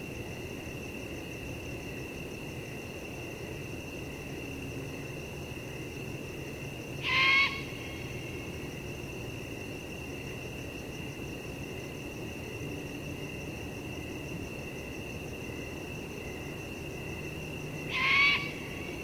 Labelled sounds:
Great Horned Owl (Bubo virginianus)
- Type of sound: begging call